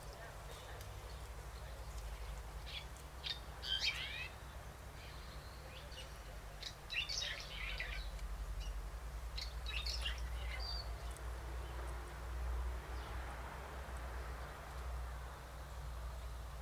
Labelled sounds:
Red-rumped Swallow (Cecropis daurica)